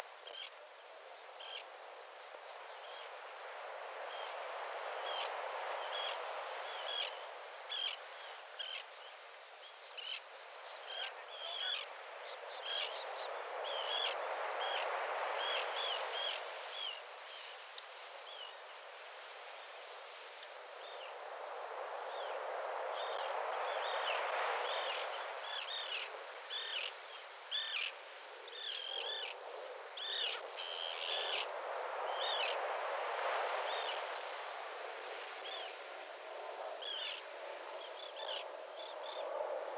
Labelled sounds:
Common Tern (Sterna hirundo)
- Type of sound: call
- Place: Sandy Hook, Monmouth Co., NJ, United States
- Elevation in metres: 0
- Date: 2021-08-20 07:30
- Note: Feeding Frenzy